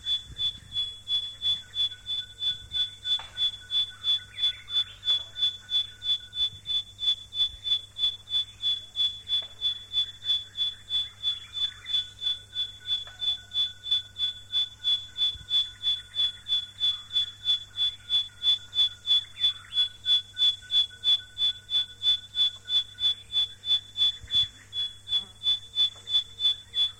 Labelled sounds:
Red-cheeked Wattle-eye (Platysteira blissetti)
- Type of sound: song